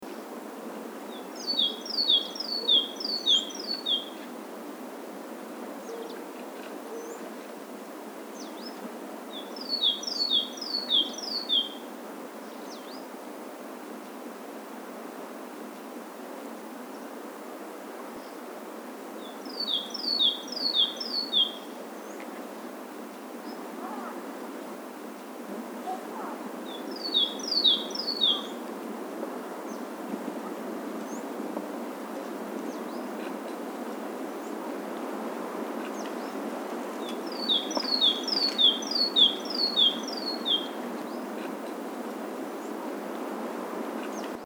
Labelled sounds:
Great Tit (Parus major)
- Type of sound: song
- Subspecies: kapustini
- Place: Tuul River East of Ulaan Bator, Mongolia
- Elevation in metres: 1300
- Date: 2013-05-09 15:15